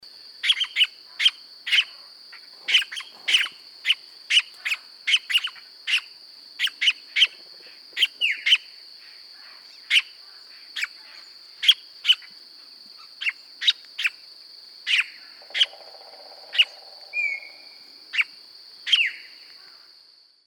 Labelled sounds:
White-fronted Woodpecker (Melanerpes cactorum)
- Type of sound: call
- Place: Aquidauana, MS. Fazenda Aguapé, Brazil
- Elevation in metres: 128
- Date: 2004-07-17 07:16
- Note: Rough pasture, with many low bacuri palms, beside gallery forest. 3-4 birds on the trunk of a tree, close to the ground. They appeared agitated by my presence